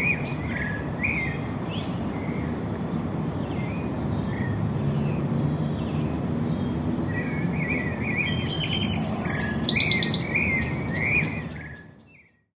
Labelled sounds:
Song Sparrow (Melospiza melodia)
- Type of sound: song